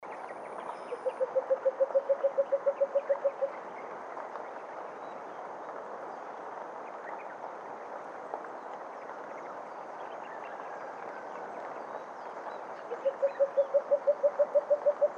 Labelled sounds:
Philippine Coucal (Centropus viridis)
- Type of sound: song
- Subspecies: viridis
- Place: New Bataan, Compostela Valley, Davao Region, Philippines
- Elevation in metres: 1250
- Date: 2020-02-14 12:15